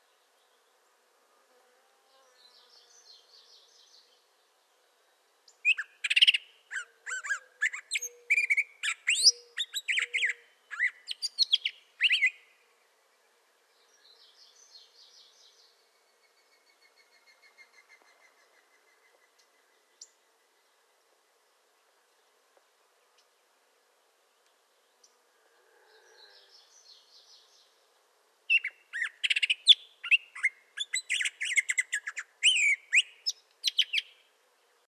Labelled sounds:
Curve-billed Thrasher (Toxostoma curvirostre)